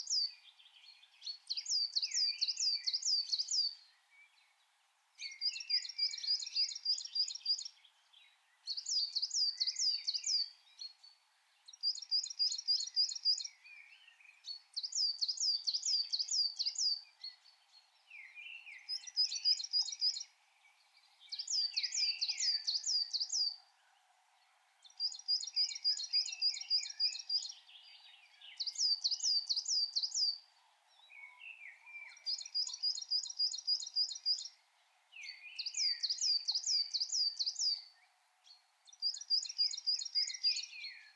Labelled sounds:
Coal Tit (Periparus ater)